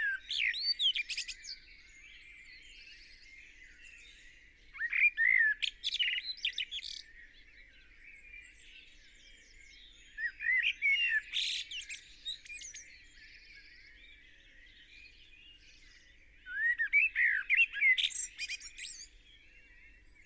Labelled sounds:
Common Blackbird (Turdus merula)
- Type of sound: song